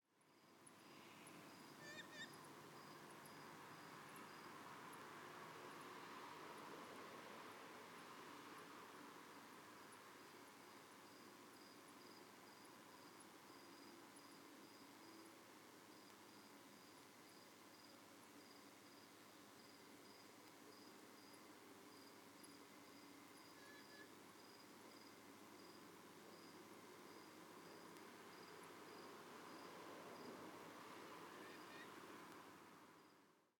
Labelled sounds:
Western Swamphen (Porphyrio porphyrio)
- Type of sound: nocturnal flight call
- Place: El Baix Camp (near Riudecols), Tarragona, Catalunya, Spain
- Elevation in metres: 320
- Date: 2021-10-13 22:30